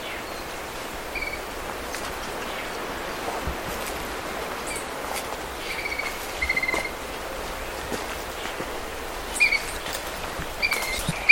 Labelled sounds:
Tumbes Tyrant (Tumbezia salvini)
- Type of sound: song
- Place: Bosque de Pomac, Lambayeque, Peru
- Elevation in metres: 80
- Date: 2014-05-13 11:00